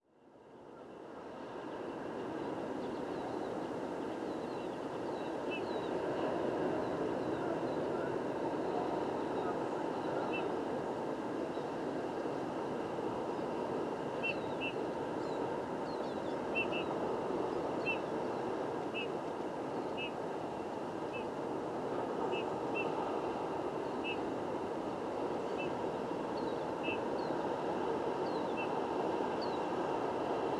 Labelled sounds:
Eurasian Bullfinch (Pyrrhula pyrrhula)
- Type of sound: call, flight call
- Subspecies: pyrrhula
- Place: Landsort, Nynäshamn Municipality, Stockholms län, Sweden
- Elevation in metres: 10
- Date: 2023-10-22 07:30